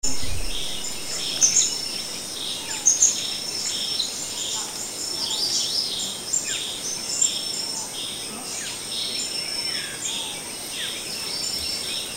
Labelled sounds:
African Shrike-flycatcher (Megabyas flammulatus)
- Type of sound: song
- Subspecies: flammulatus
- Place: Atewa Range, Sagyimase, Ghana
- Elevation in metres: 400
- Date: 2010-03-10
- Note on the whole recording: Three recordings in one as I manged to creep closer to the bird and keep recording, the last bit is the best